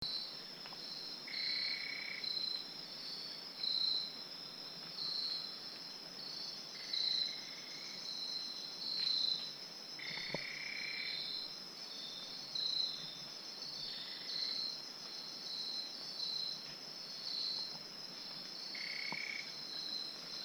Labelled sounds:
Yellow Tyrannulet (Capsiempis flaveola)
- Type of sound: call
- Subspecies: flaveola
- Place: Santa Cruz Cabrália, Bahia, Brazil
- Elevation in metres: 130
- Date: 2013-05-11 06:30
- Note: FCF0972 - Fonoteca Casa da Floresta